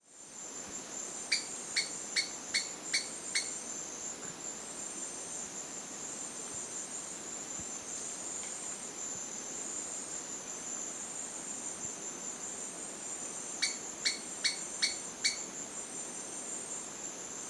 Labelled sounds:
Helmeted Pygmy Tyrant (Lophotriccus galeatus)
- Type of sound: song
- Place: Rio Preto da Eva, State of Amazonas, Brazil
- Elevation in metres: 120
- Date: 2018-07-04 13:38